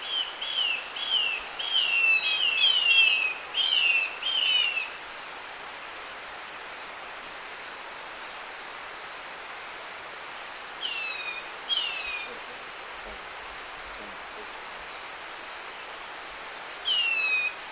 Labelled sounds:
Ashy-headed Babbler (Pellorneum cinereiceps)
- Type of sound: song